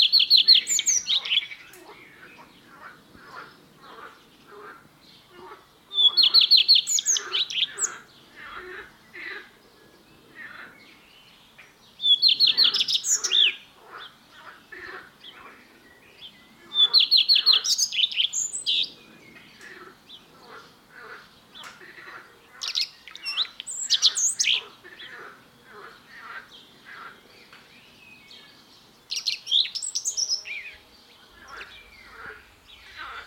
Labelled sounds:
Common Redstart (Phoenicurus phoenicurus)
- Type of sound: song